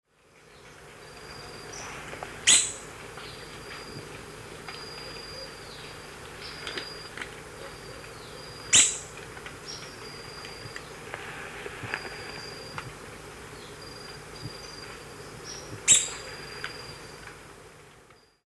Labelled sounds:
Chestnut-crowned Gnateater (Conopophaga castaneiceps)
- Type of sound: call
- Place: Morona-Santiago: Limón-Santa Susana de Chiviaza road, Ecuador
- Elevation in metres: 1460
- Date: 1997-05-19 07:00